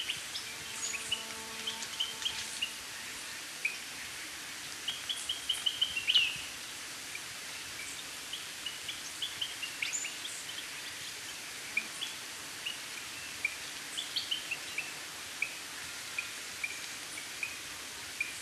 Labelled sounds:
Fire-eyed Diucon (Pyrope pyrope)